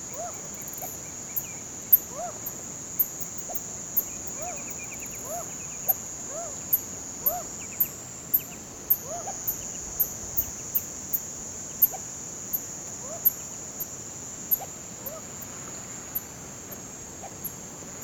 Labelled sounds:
South American Painted-snipe (Nycticryphes semicollaris)